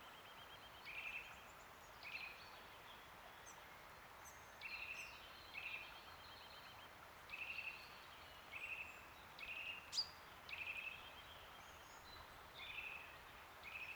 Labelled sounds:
Eurasian Nuthatch (Sitta europaea)